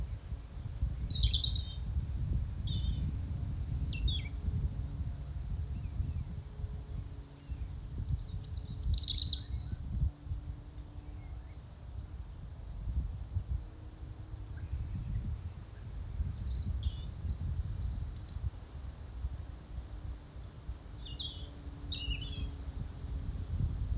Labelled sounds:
European Robin (Erithacus rubecula)
- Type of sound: song
- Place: Rutland, England, United Kingdom
- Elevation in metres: 90
- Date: 2023-11-20 14:30